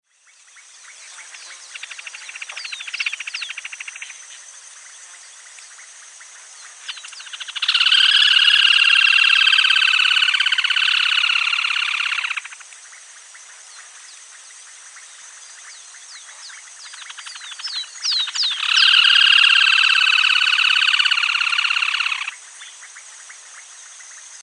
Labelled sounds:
Rufous-sided Crake (Laterallus melanophaius)
- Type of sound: song
- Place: Uruguay Pista de Regatas, Montevideo, Uruguay
- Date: 2004-01-15